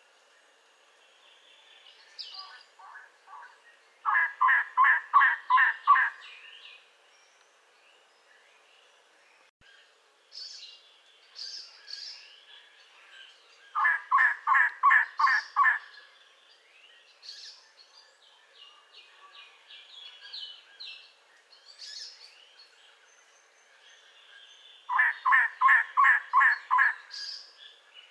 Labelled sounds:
Elegant Trogon (Trogon elegans)
- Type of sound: song